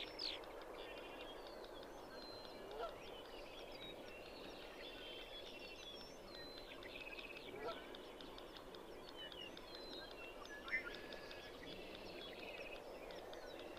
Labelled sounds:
Yellow Rail (Coturnicops noveboracensis)
- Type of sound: song